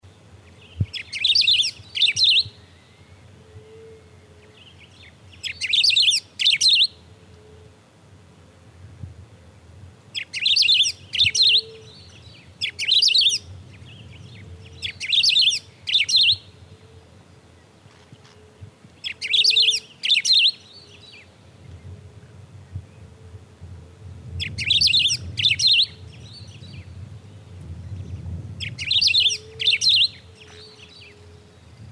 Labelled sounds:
Black-throated Saltator (Saltatricula atricollis)
- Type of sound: duet, song
- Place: Córrego Bebedouro, Patrocínio, Minas Gerais state, Brazil
- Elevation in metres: 1000
- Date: 2022-09-07 07:30